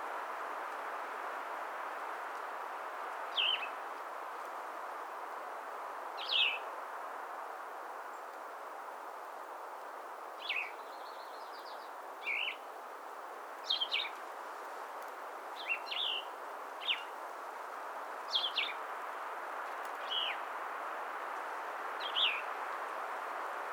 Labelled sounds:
Plumbeous Vireo (Vireo plumbeus)
- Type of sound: song